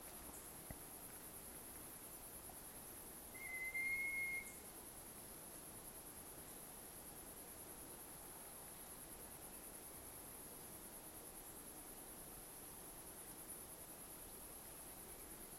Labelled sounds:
Bicolored Antpitta (Grallaria rufocinerea)
- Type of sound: song
- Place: Reserva Rio Blanco, Aguas de Manizales, Manizales, Colombia
- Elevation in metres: 2575
- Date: 2011-12-02 11:29
- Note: After playback, single note. Distance to mic. 4m, bird seen. Singing from ground